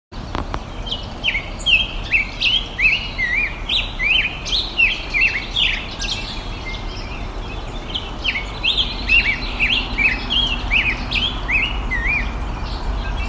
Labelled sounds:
Black-headed Grosbeak (Pheucticus melanocephalus)
- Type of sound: song
- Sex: male
- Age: adult
- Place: Snoqualmie Wildlife Area - Stillwater Unit, United States
- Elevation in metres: 20
- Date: 2020-05-10 06:34
- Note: Recorded with Voice Record Pro on iPhone7, normalized to -3dB and converted to mp3. Beginning and end trimmed to remove noises by the recordist but otherwise no modifications